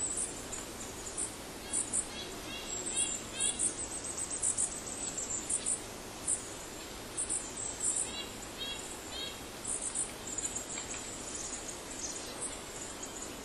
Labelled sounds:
Dark-eyed Junco (Junco hyemalis)